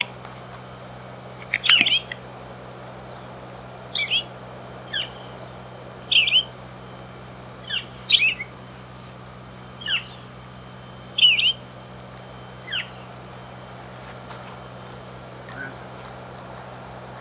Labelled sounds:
Purple Finch (Haemorhous purpureus)
- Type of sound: call, northern flicker
- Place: Furnace Creek Ranch, Death Valley National Park, United States
- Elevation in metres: -60
- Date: 2020-10-25 09:00